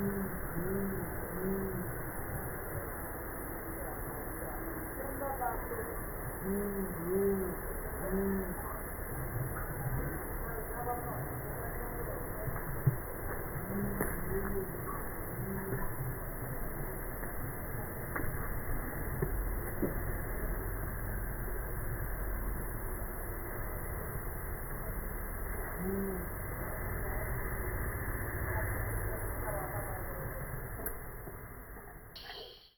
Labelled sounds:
Brown Fish Owl (Ketupa zeylonensis)
- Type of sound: call